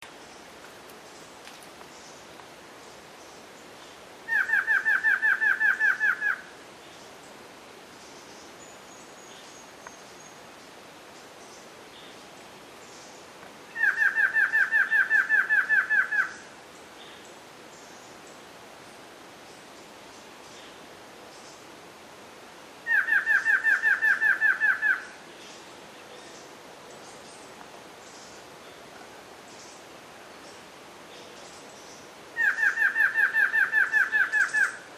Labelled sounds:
Variable Antshrike (Thamnophilus caerulescens)
- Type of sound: song
- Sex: male
- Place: Terra de Areia, Rio Grande do Sul, Brazil
- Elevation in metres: 20
- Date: 2011-08-04 07:00